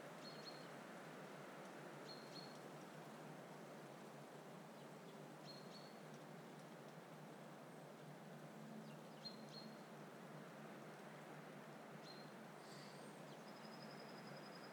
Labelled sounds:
Common Chaffinch (Fringilla coelebs)
- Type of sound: call